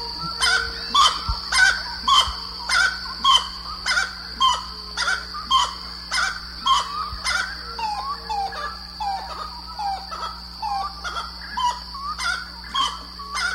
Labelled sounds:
Grey-cowled Wood Rail (Aramides cajaneus)
- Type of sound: song